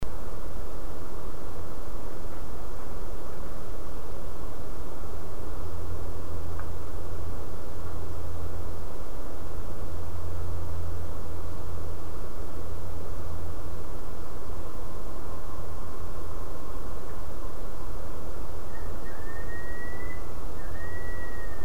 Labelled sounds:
Western Striolated Puffbird (Nystalus obamai)
- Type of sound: song
- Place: Pico Relampago, Colombia
- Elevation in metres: 1300
- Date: 2021-01-28 12:00